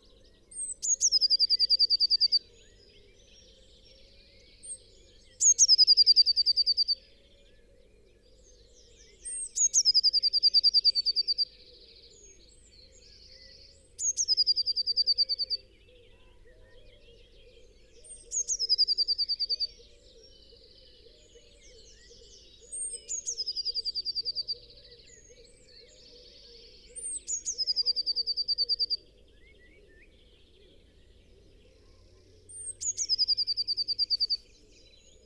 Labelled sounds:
Eurasian Blue Tit (Cyanistes caeruleus)
- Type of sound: song